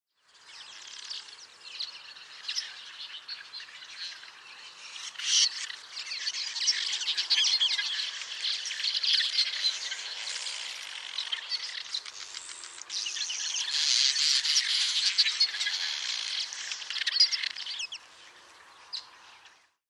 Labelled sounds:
Lesser Masked Weaver (Ploceus intermedius)
- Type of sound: call
- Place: Polokwane Game Reserve, Polokwane, Limpopo, South Africa
- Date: 2013-02-04 09:00